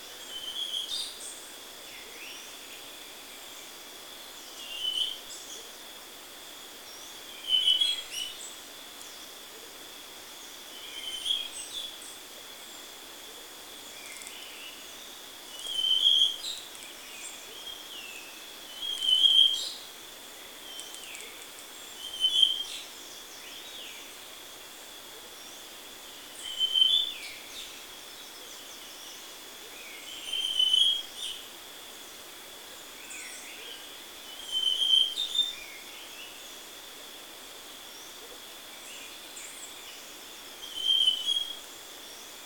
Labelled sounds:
Glossy-black Thrush (Turdus serranus)
- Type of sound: song
- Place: La Cristalina (Neira, Caldas), Colombia
- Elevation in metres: 2500
- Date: 2024-02-27 05:59